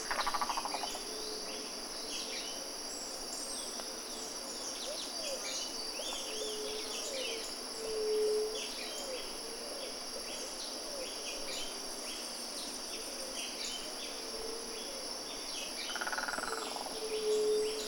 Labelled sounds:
Dark-billed Cuckoo (Coccyzus melacoryphus)
- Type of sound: alarm call
- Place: Anhembi, São Paulo, Brazil
- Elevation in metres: 460
- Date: 2016-12-14 07:00
- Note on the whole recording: FCF1843 - Fonoteca Casa da Floresta